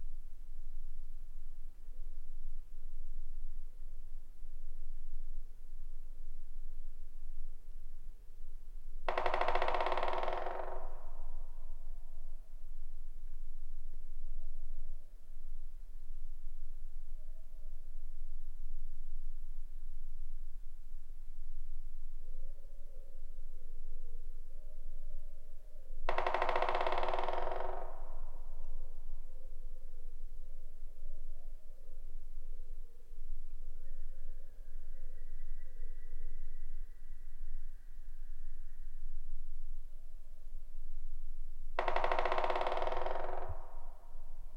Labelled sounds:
White-backed Woodpecker (Dendrocopos leucotos)
- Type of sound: drumming